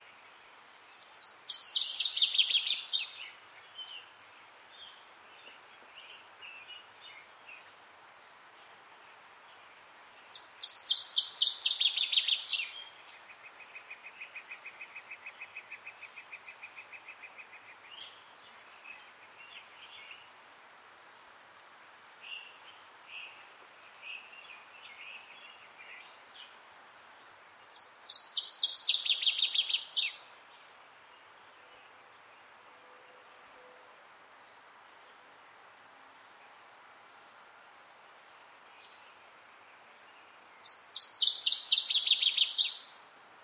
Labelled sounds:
Northern Waterthrush (Parkesia noveboracensis)
- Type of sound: song
- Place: Mt. Auburn Cemetery, Cambridge, Massachusetts, United States
- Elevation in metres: 10
- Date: 2013-05-24 08:00
- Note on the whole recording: Moderate noise removal and high-pass filtering applied. Calling from hedges approximately 100 m from any body of water. Same bird recorded calling in XC134853